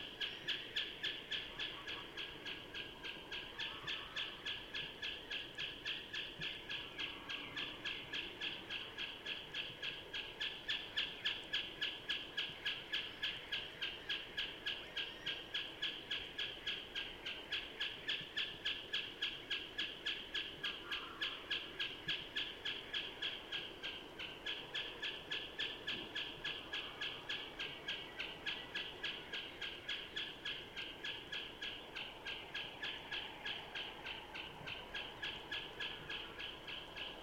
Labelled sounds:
Common Snipe (Gallinago gallinago)
- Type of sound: call